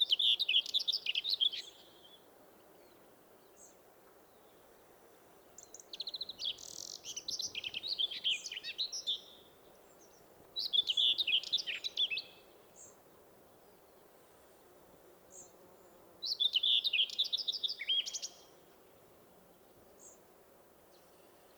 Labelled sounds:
Common Whitethroat (Curruca communis)
- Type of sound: song